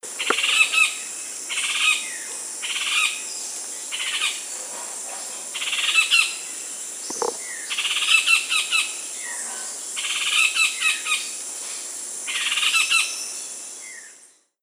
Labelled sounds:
Yellow-tufted Woodpecker (Melanerpes cruentatus)
- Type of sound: call
- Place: Sani Lodge, Sucumbíos, Ecuador
- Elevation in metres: 240
- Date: 2019-05-19 14:30